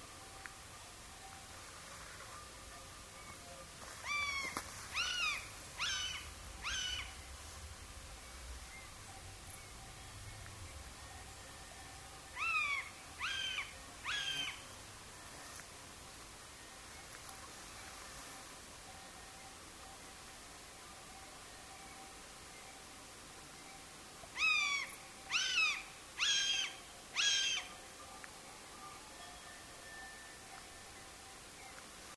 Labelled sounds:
Common Buzzard (Buteo buteo)
- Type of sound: call